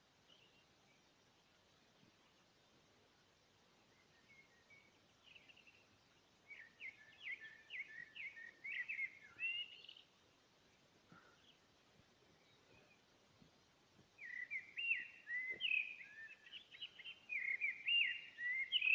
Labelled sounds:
Common Blackbird (Turdus merula)
- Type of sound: song